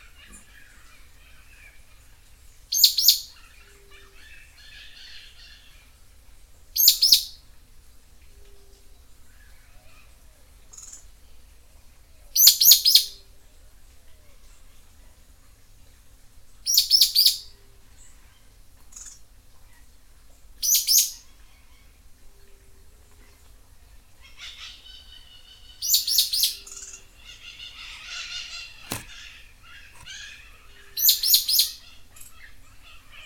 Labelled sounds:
Black-billed Scythebill (Campylorhamphus falcularius)
- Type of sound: call